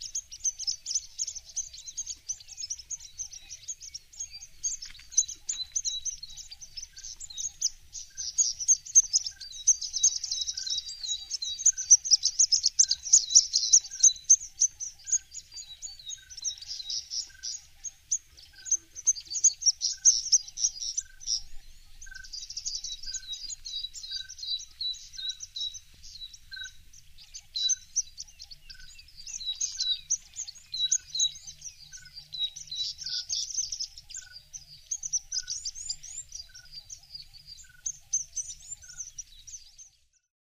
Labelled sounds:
Short-winged Cisticola (Cisticola brachypterus)